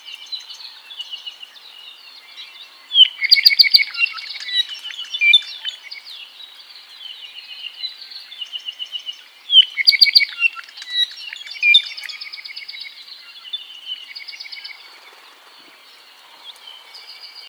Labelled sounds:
Apapane (Himatione sanguinea)
- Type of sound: song